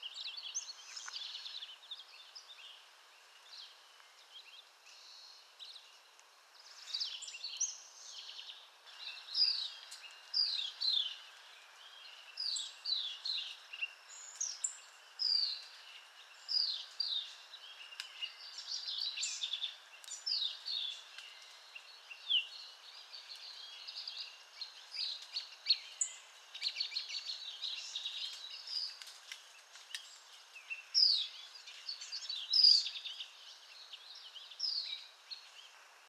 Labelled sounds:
House Wren (Troglodytes aedon)